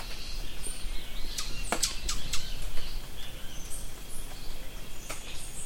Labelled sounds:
Swallow-tailed Hummingbird (Eupetomena macroura)
- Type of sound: call
- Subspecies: macroura
- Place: Secretário, Petrópolis, Rio de Janeiro, Brazil
- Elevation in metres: 550
- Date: 2018-06-03 07:30